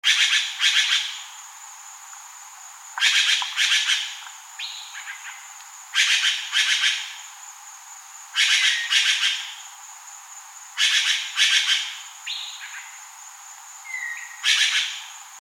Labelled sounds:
Red-billed Blue Magpie (Urocissa erythroryncha)
- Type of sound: call
- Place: Tambon Mae San, Amphoe Hang Chat, Chang Wat Lampang, Thailand
- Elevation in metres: 300
- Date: 2016-12-31 16:00